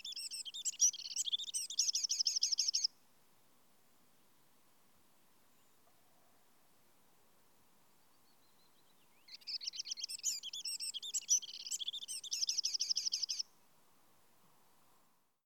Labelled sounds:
Eurasian Wren (Troglodytes troglodytes)
- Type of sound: song